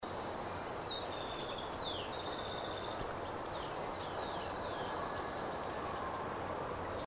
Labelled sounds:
Rufous-browed Conebill (Conirostrum rufum)
- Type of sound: song
- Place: Humedal de Cordoba, Bogota, Cundinamarca, Colombia
- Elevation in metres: 2600
- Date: 2007-08-10 10:30